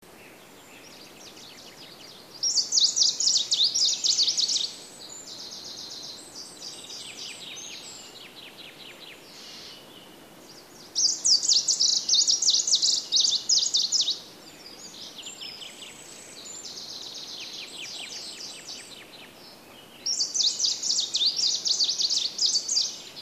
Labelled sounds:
Green Warbler (Phylloscopus nitidus)
- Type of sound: song
- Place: Borjomi Natonial Park, Georgia
- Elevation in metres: 1700
- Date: 2013-05-10 09:00